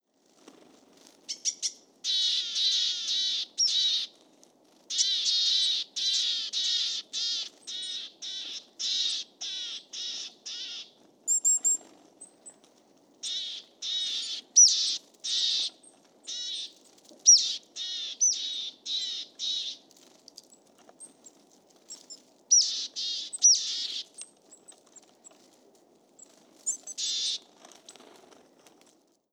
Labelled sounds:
Willow Tit (Poecile montanus)
- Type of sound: call
- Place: Bäcksjön, Umeå, Västerbottens län, Sweden
- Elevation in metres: 70
- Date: 2018-12-11 09:00